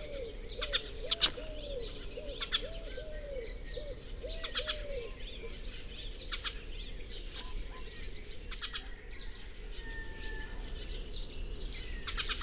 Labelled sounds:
Eurasian Tree Sparrow (Passer montanus)
- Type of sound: song